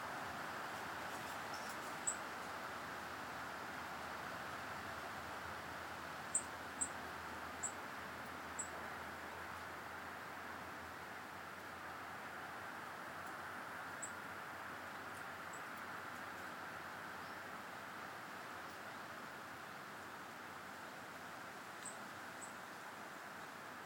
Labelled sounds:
Eurasian Nuthatch (Sitta europaea)
- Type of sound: call
- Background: Common Chaffinch (Fringilla coelebs)
- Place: Bobingen / Schwettinger -in Bayern, Germany
- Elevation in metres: 516
- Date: 2019-09-30